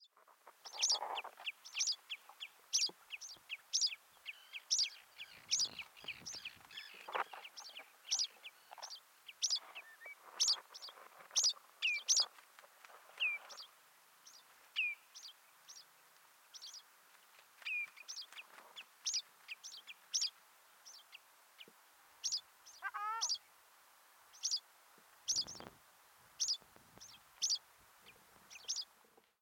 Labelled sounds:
Pallas's Reed Bunting (Emberiza pallasi)
- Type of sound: call
- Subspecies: pallasi
- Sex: male
- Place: Bat-Ulzii, Övörkhangai, Mongolia
- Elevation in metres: 2500
- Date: 2019-07-19 18:00
- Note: Agitated male calling from edge of lake